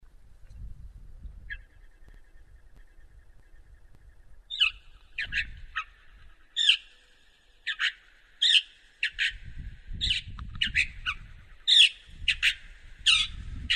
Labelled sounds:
San Cristobal Mockingbird (Mimus melanotis)
- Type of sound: song
- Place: Cerro Tijeretas Trails, Puerto Baquerizo Moreno, Islas Galápagos, Ecuador
- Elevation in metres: 30
- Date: 2018-07-31 10:00